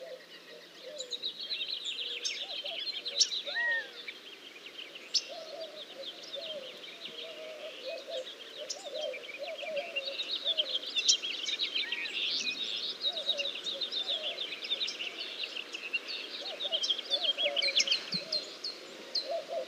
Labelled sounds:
Myrtle Warbler (Setophaga coronata)
- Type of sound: call